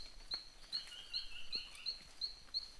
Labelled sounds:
Buff-throated Foliage-gleaner (Automolus ochrolaemus)
- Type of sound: song
- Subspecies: pallidigularis
- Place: sendero Bola de Oro, PN Machalilla, Manabí, Ecuador
- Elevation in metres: 240
- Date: 2021-12-16 08:30
- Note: inside creek with dense humid understory